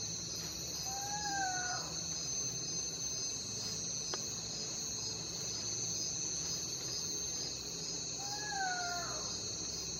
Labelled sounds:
Mottled Owl (Strix virgata)
- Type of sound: call
- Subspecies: centralis
- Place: Lago Sac Peten, finca HarmonyStation, Remate, Petén, Guatemala
- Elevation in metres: 120
- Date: 2016-10-19 20:00
- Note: heard in secondary forest near the lake in the evening hours